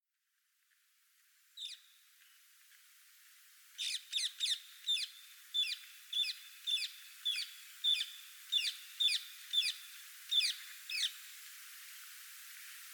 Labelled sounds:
Rose-ringed Parakeet (Psittacula krameri)
- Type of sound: call
- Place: Vigonza, Provincia di Padova, Veneto, Italy
- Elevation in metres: 10
- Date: 2017-07-01 09:00